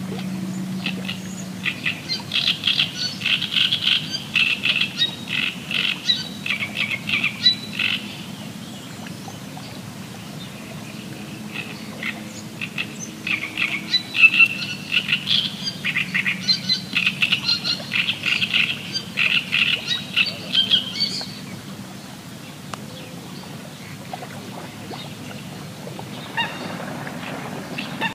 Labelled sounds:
Great Reed Warbler (Acrocephalus arundinaceus)
- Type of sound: song